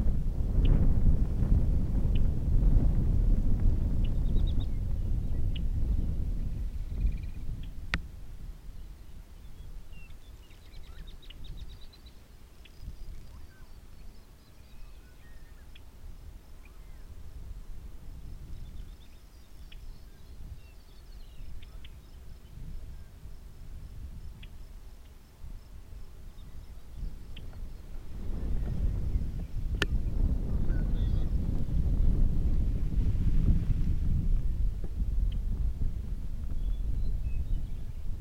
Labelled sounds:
Red-winged Blackbird (Agelaius phoeniceus)
- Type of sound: song